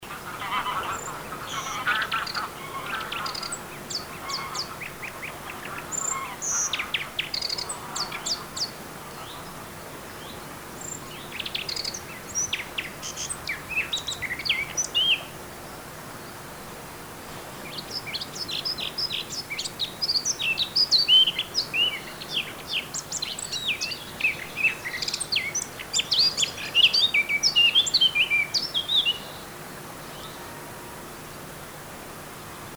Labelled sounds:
Eurasian Blackcap (Sylvia atricapilla)
- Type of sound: subsong, male subsong
- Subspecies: atricapilla
- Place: Sweden Hallands Väderö, Sweden
- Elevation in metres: 10
- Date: 2011-05-03 10:00